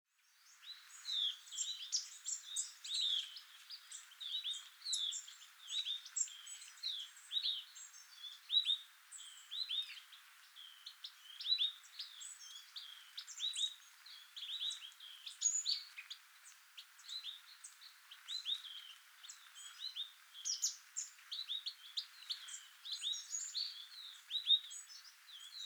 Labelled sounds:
Long-tailed Minivet (Pericrocotus ethologus)
- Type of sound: song
- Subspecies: ethologus
- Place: Wu Wei Temple, Dali, Yunnan, China
- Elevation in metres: 2300
- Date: 2021-07-18 10:30